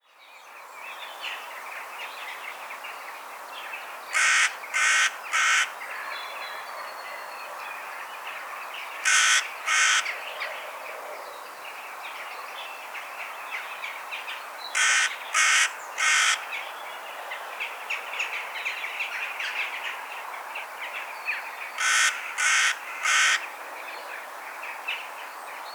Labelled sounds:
Carrion Crow (Corvus corone)
- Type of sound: call
- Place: Coombe Country park, Coventry, Warwickshire, England, United Kingdom
- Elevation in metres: 80
- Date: 2021-03-25 18:33